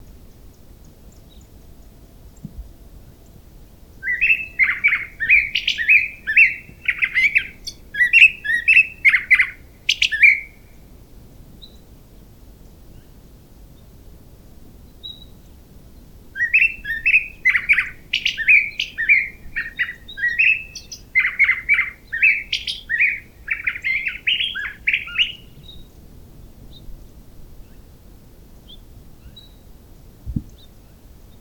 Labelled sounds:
Curve-billed Thrasher (Toxostoma curvirostre)
- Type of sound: song
- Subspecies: palmeri
- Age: adult
- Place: Finisterra, Pima County, Arizona, United States
- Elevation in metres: 950
- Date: 2022-11-26 09:30
- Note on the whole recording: Trimmed and normalized. Singing from top of a staghorn cholla